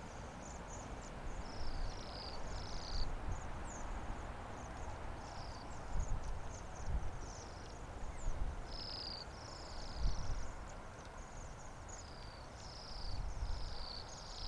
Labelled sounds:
Bohemian Waxwing (Bombycilla garrulus)